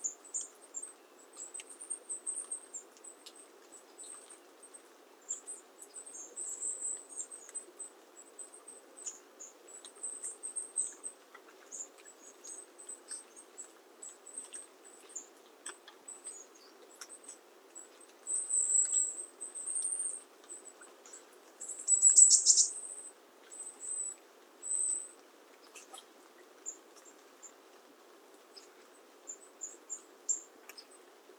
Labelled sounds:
Common Firecrest (Regulus ignicapilla)